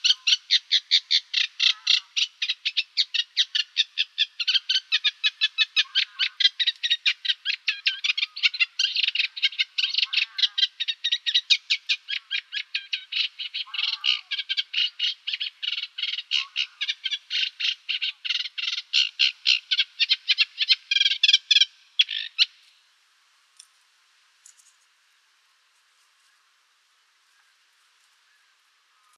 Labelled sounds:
Eurasian Reed Warbler (Acrocephalus scirpaceus)
- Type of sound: song